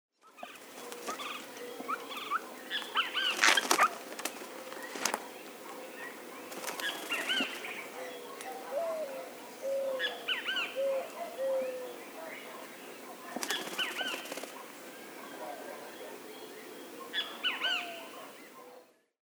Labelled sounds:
Green Jay (Cyanocorax luxuosus)
- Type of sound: alarm call
- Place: Edinburg, Hidalgo, Texas, United States
- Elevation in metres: 20
- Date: 2017-04-27 08:00